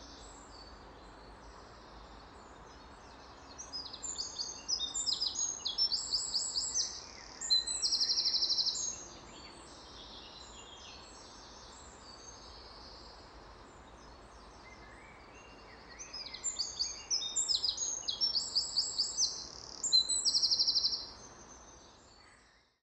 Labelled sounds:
Eurasian Wren (Troglodytes troglodytes)
- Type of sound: song